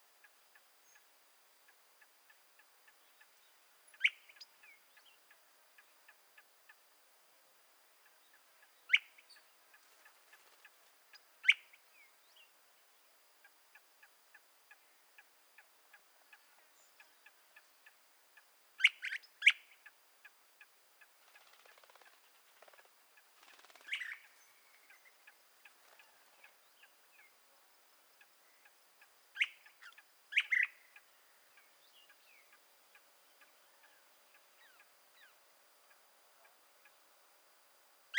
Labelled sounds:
Brown-crested Flycatcher (Myiarchus tyrannulus)
- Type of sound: call